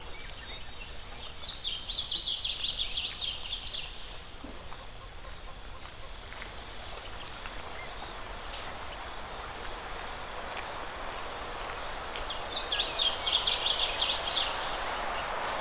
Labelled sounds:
Blue Grosbeak (Passerina caerulea)
- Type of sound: ID certainty 80%. (Archiv. tape 101 side A track 55 seq. B)